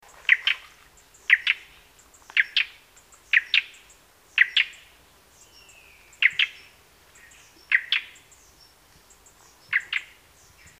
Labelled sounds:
Plain-tailed Wren (Pheugopedius euophrys)
- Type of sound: call
- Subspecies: euophrys
- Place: Ecuador Tandayapa Valley, Pichincha, Ecuador
- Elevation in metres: 2100
- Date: 2010-07-02 09:00